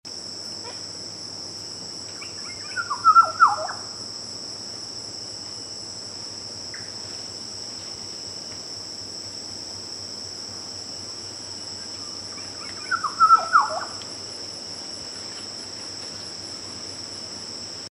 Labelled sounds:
Brown Oriole (Oriolus szalayi)
- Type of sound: song
- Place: Batanta, beach nr Selat Sagawin, Raja Ampat, West Papua, Indonesia
- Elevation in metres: 20
- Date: 2013-07-31 16:03